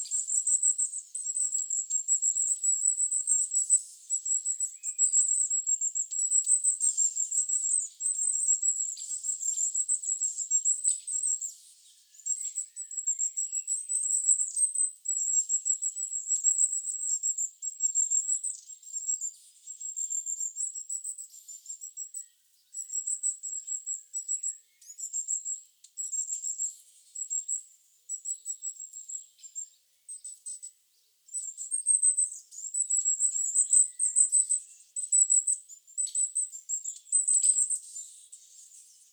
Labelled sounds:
Long-tailed Tit (Aegithalos caudatus)
- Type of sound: begging call